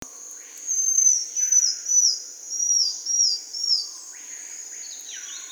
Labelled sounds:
White-eyed Stipplethroat (Epinecrophylla leucophthalma)
- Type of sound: song
- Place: Portel, state of Pará., Brazil
- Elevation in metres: 70
- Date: 2021-09-17 06:00